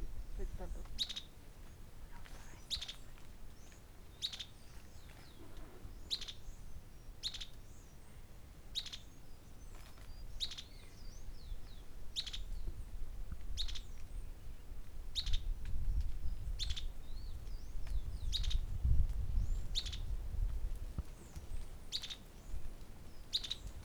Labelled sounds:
White-throated Tyrannulet (Mecocerculus leucophrys)